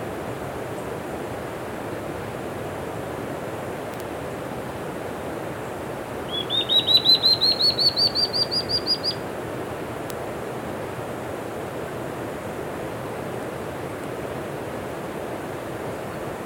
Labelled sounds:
Crescent-faced Antpitta (Grallaricula lineifrons)
- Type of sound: song